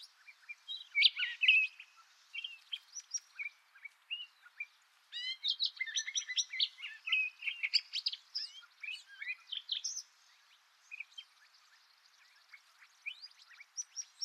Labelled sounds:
Curve-billed Thrasher (Toxostoma curvirostre)
- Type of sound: call